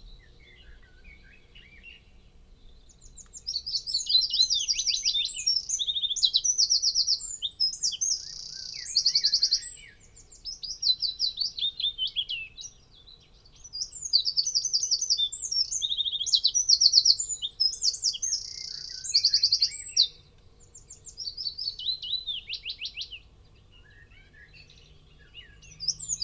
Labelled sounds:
Willow Warbler (Phylloscopus trochilus)
- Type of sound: song